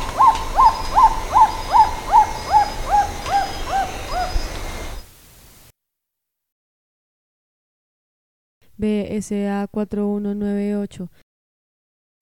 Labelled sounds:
Short-tailed Antthrush (Chamaeza campanisona)